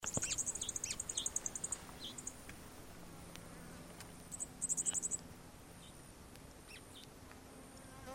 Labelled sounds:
Red-collared Widowbird (Euplectes ardens)
- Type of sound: alarm call
- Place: Nairobi National Park, Kenya
- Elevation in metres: 1500
- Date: 2013-05-25 16:00